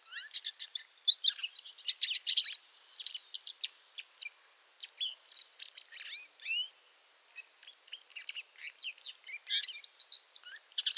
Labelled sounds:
Lawrence's Goldfinch (Spinus lawrencei)